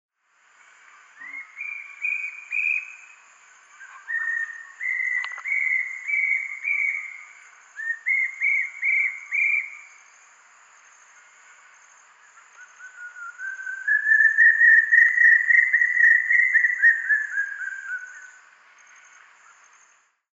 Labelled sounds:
Common Hawk-Cuckoo (Hierococcyx varius)
- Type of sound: call
- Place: Thattekad, Ernakulam County, Kerala, India
- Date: 2017-04-11 18:30
- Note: Long call at dusk